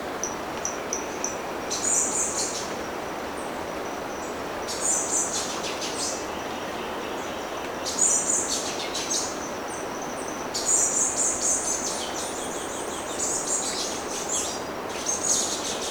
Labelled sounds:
Ochre-breasted Tanager (Chlorothraupis stolzmanni)